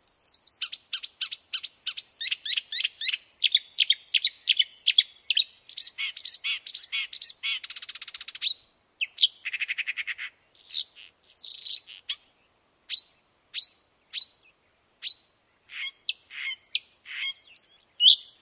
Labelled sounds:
Marsh Warbler (Acrocephalus palustris)